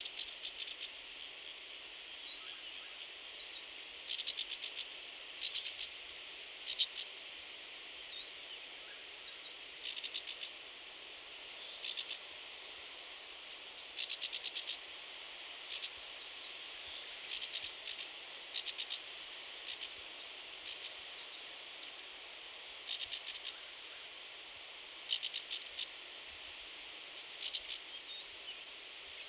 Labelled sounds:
Speckled Warbler (Pyrrholaemus sagittatus)
- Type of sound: alarm call, call
- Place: 'Warriwillah', Michelago, New South Wales, Australia
- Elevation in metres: 700
- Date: 2017-03-23 08:30
- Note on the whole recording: Some background noise from river rapids. Several birds in area - mostly alarm calls in response to my presence. Woodland